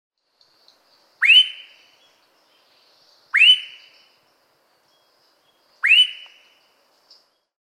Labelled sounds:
Fülleborn's Boubou (Laniarius fuelleborni)
- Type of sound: song
- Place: Magamba forest reserve, Tanga, Tanzania
- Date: 2019-11-02 08:00